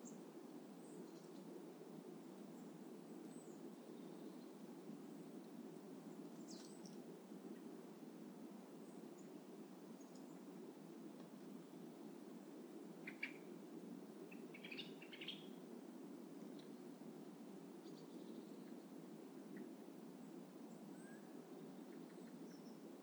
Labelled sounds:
Marsh Tit (Poecile palustris)